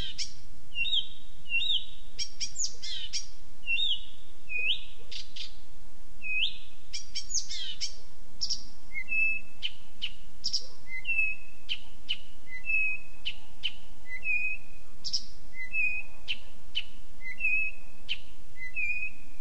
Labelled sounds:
Blyth's Reed Warbler (Acrocephalus dumetorum)
- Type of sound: song